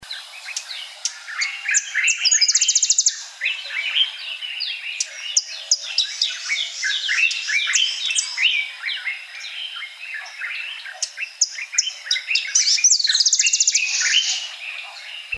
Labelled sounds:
Variable Sunbird (Cinnyris venustus)
- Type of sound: song
- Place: Arusha, Arusha, Tanzania
- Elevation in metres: 1400
- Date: 2011-11-10 06:15